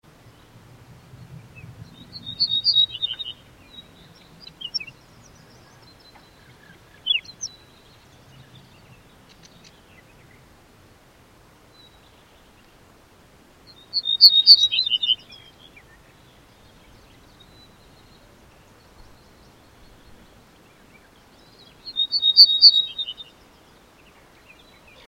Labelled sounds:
Ortolan Bunting (Emberiza hortulana)
- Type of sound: song
- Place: Melåsmoen, Norway
- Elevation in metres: 190
- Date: 2011-05-21 09:13